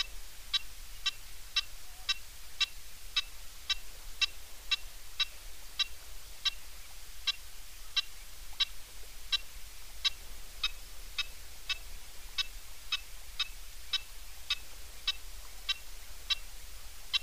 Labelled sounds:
Black-winged Stilt (Himantopus himantopus)
- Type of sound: call